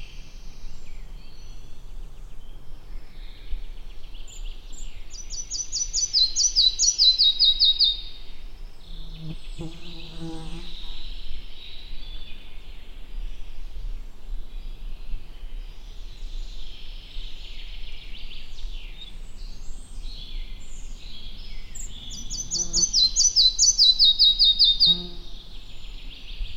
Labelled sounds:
Red-breasted Flycatcher (Ficedula parva)
- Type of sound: song